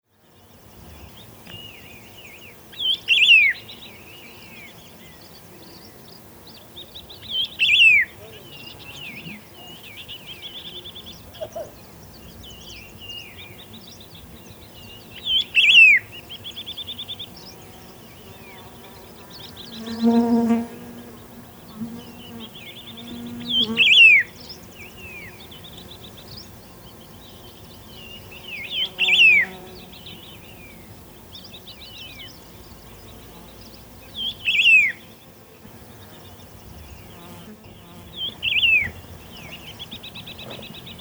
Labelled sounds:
Black-faced Laughingthrush (Trochalopteron affine)
- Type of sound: song
- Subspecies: bethelae
- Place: Chelela, Paro, Bhutan
- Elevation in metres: 3900
- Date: 2018-06-09 13:30
- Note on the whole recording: Very common species at the upper tree border and Rhododendron heather. Mono. Røde NTG-3/MixPre-3